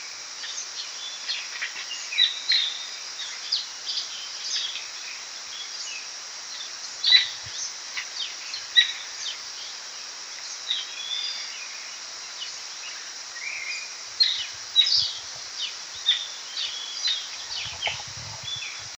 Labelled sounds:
Ashy-headed Laughingthrush (Argya cinereifrons)
- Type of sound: call